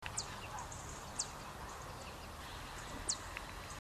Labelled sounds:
Zitting Cisticola (Cisticola juncidis)
- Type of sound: call
- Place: Briteiros (Santo Estêvão), Guimarães, Braga, Portugal
- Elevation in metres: 130
- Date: 2019-10-27 14:03